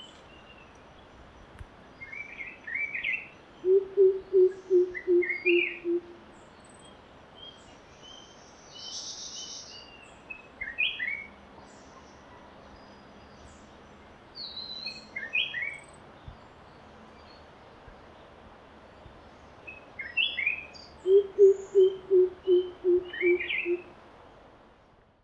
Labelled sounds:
Greater Coucal (Centropus sinensis)
- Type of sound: song